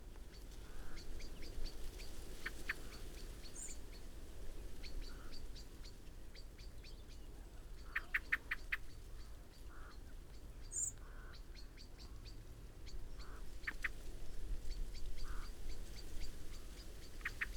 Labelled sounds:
Common Blackbird (Turdus merula)
- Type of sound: call
- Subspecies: merula
- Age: adult
- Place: Ryedale District (near West Lutton), North Yorkshire, England, United Kingdom
- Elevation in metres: 90
- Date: 2020-10-12 07:39